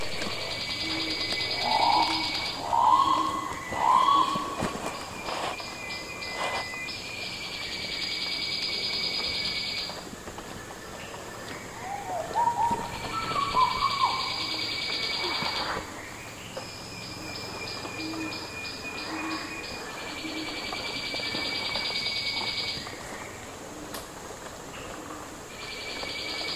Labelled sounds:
Ochre-collared Monarch (Arses insularis)
- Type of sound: song
- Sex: male
- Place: Karawari Lodge, East Sepik Province, Papua New Guinea
- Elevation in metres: 50
- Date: 2010-07-19 07:30
- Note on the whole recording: Male singing nicely but as ever hard to see well